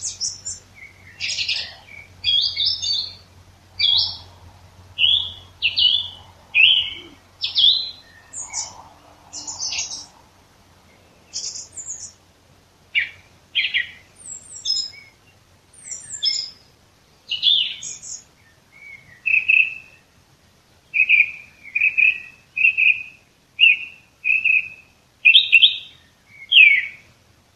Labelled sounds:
Song Thrush (Turdus philomelos)